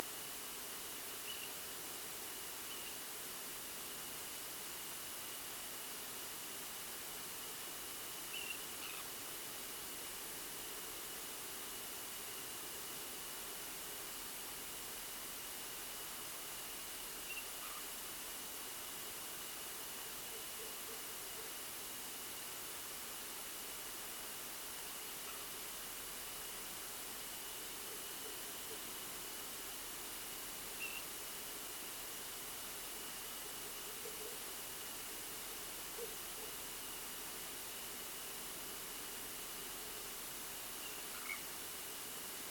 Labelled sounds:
Sandwich Tern (Thalasseus sandvicensis)
- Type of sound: flight call, nocturnal flight call
- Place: Cabranosa, Sagres, Vila do Bispo, Faro, Portugal
- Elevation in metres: 60
- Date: 2020-09-13 22:06